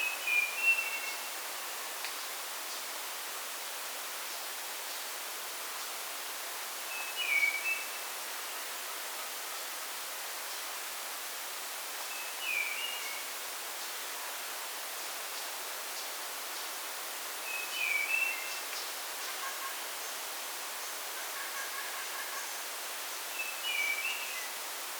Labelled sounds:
Olive-flanked Ground Robin (Cossypha anomala)
- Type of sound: call
- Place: Dibililo camp, Mafwemiro forest, Mpwapwa, Dodoma Region, Tanzania
- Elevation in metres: 1972
- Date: 2019-06-10 06:24